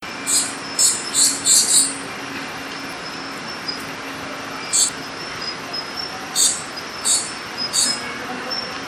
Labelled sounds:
Golden-crowned Warbler (Basileuterus culicivorus)
- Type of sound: call
- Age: adult
- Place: Joinville, Santa Catarina, Brazil
- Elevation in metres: 180
- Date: 2020-02-12 16:24